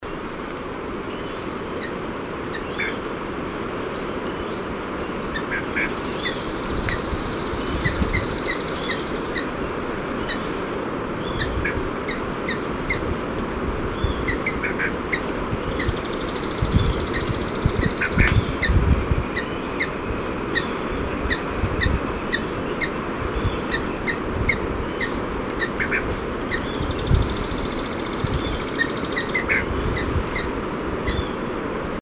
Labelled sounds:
Chestnut-bellied Thrush (Turdus fulviventris)
- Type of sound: call
- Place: AM Ecuador Sucumbíos: Quebrada Las Ollas
- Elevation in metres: 2150
- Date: 1991-09-18